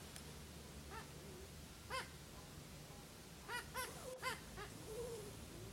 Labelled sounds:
Chilean Hawk (Accipiter chilensis)
- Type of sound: call
- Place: Valdivia, Valdivia, Región de los Ríos, Chile
- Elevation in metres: 600
- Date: 2015-10-08 10:00
- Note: Esta vocalización -poco conocida- corresponde a la llamada del macho para traspasarle a la hembra una presa. Luego de la llegada de la hembra, el macho cede la presa y copula con la hembra